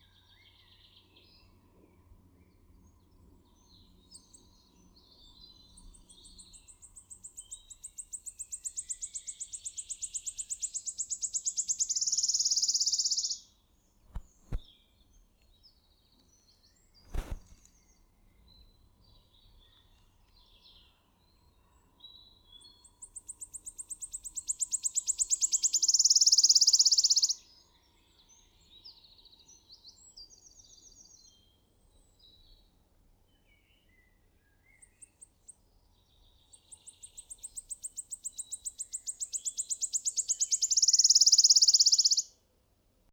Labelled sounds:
Wood Warbler (Phylloscopus sibilatrix)
- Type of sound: song